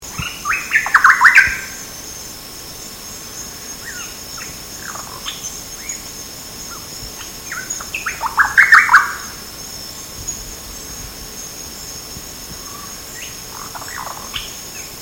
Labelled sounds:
Eastern Nicator (Nicator gularis)
- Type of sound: song
- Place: Ukami Forest, Udzungwa Mts, Iringa Region, Tanzania
- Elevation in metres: 1100
- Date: 2003-01-24
- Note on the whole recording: Some imitations - e.g. the square-tailed drongo (the 'pitch'-call) which again resemble the call of the african goshawk